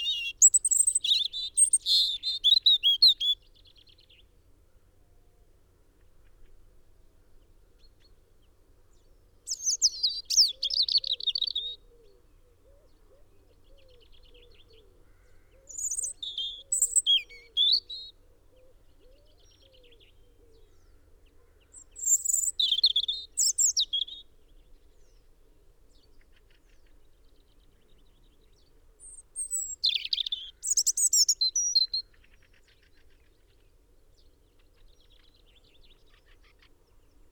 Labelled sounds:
European Robin (Erithacus rubecula)
- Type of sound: song